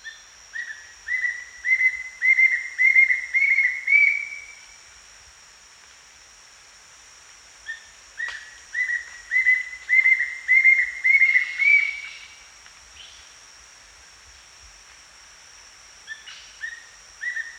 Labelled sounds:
Bright-rumped Attila (Attila spadiceus)
- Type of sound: song